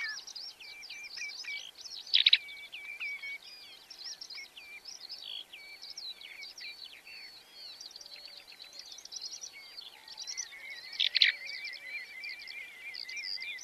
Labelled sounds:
Eurasian Skylark (Alauda arvensis)